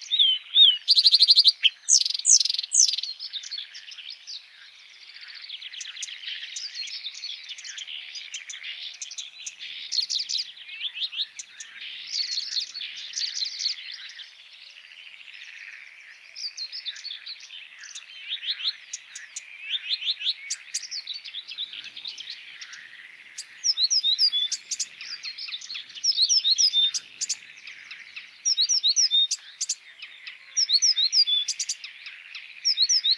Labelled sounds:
Blyth's Reed Warbler (Acrocephalus dumetorum)